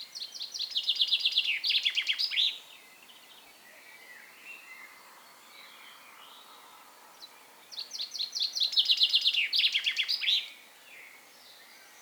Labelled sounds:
Common Chaffinch (Fringilla coelebs)
- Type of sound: song